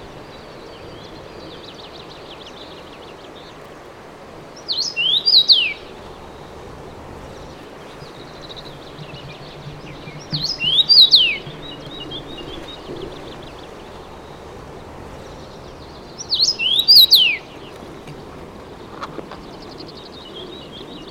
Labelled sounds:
Common Rosefinch (Carpodacus erythrinus)
- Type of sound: song